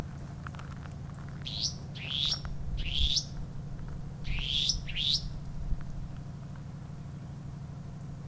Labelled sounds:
Paperbark Flycatcher (Myiagra nana)
- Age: adult
- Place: Broome Bird Observatory, Western Australia, Australia
- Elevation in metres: 20
- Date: 2022-04-18 12:00